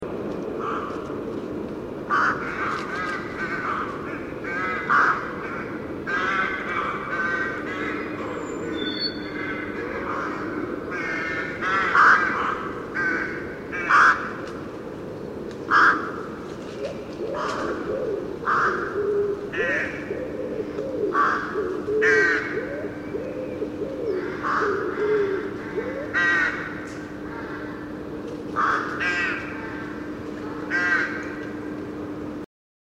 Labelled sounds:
Rook (Corvus frugilegus)
- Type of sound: flight call, song
- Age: adult
- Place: Bellecombe - Gaite (near Lyon), Rhône, Auvergne-Rhône-Alpes, France
- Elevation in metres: 170
- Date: 2020-04-12 07:00
- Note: En vol et posé dans des platanes